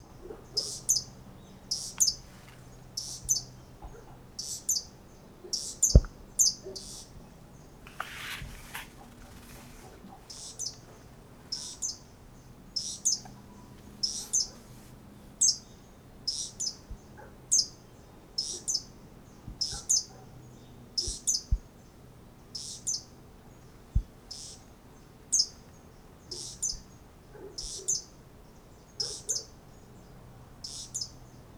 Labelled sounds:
Lesser Violetear (Colibri cyanotus)
- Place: RN San Sebastian de La Castellana, Antioquia, Colombia
- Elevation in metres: 2600
- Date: 2023-02-15 06:30